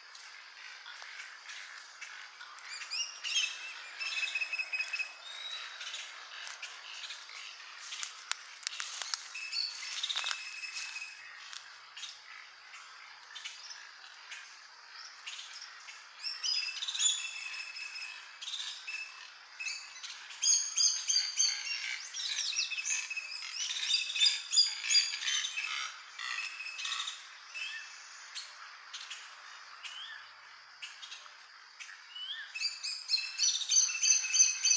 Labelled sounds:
Common Black Hawk (Buteogallus anthracinus)
- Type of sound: song